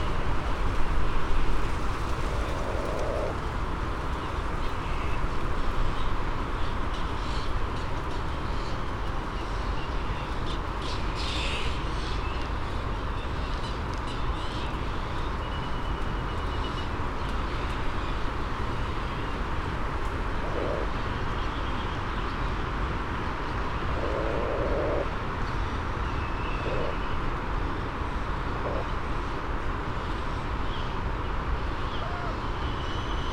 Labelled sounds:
Bonin Petrel (Pterodroma hypoleuca)